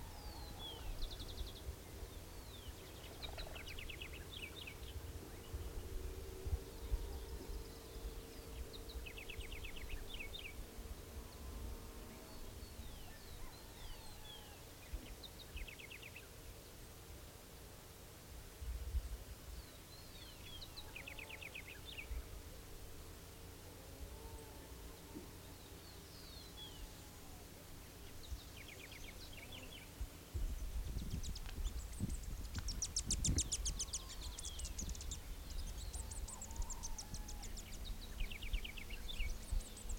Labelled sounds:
Golden-bellied Starfrontlet (Coeligena bonapartei)
- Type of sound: song